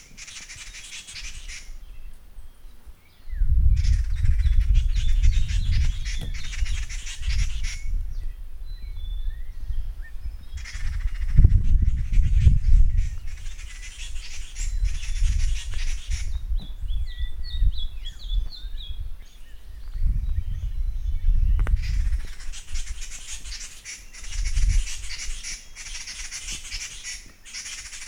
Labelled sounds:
Band-backed Wren (Campylorhynchus zonatus)
- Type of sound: song